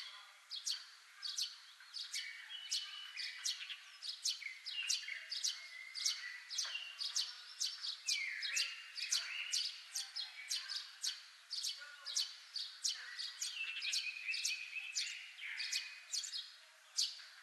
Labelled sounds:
Eurasian Tree Sparrow (Passer montanus)